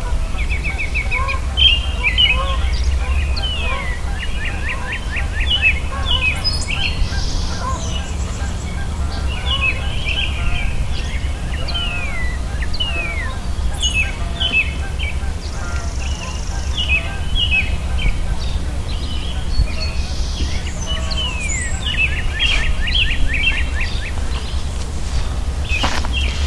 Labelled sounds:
Canada Goose (Branta canadensis)